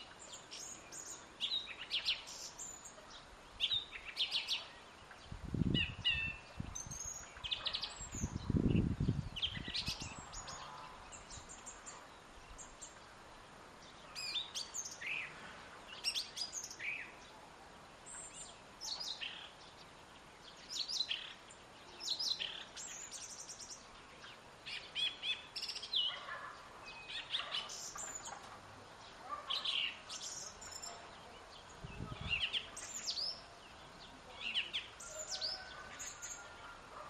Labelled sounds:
Song Thrush (Turdus philomelos)
- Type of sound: song